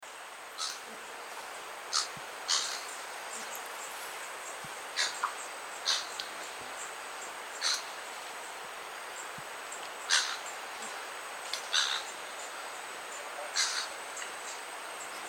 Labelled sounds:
White-headed Wren (Campylorhynchus albobrunneus)
- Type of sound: call
- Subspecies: harterti
- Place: Cerro Pirre (lower), Panama
- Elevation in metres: 90
- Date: 2016-12-12